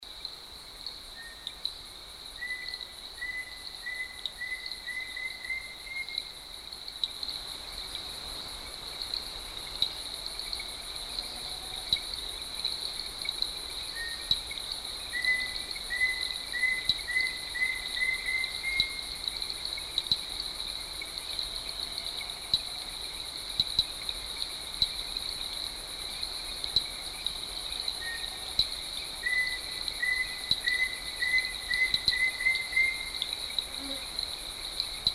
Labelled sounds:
Chestnut-naped Antpitta (Grallaria nuchalis)
- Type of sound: song
- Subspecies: ruficeps
- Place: Hacienda Las Cruces (Area La Ceja), Toche, Municipio Ibague, Tolima, Colombia
- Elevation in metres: 2500
- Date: 1998-06-20 18:13